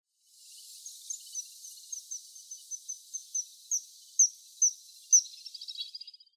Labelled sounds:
Common Kingfisher (Alcedo atthis)
- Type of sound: flight call
- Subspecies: bengalensis
- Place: Erhaiyue Wetland Park, Dali, Yunnan, China
- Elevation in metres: 2000
- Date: 2021-07-19 09:30